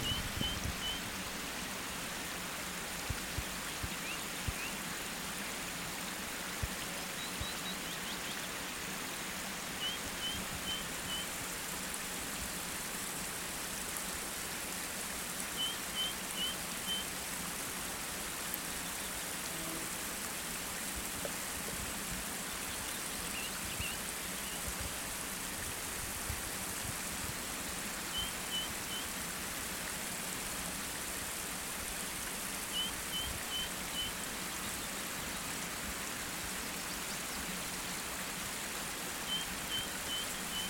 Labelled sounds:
Ring Ouzel (Turdus torquatus)
- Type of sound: song
- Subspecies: torquatus
- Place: Ryedale District, North Yorkshire, England, United Kingdom
- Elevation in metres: 240
- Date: 2009-04-25 10:30